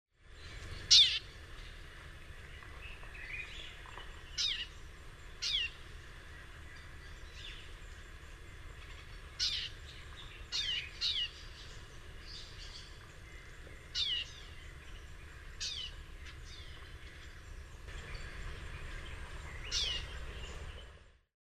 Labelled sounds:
Green-headed Sunbird (Cyanomitra verticalis)
- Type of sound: call
- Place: Murchison falls National Park, Uganda
- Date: 2022-06-16 10:00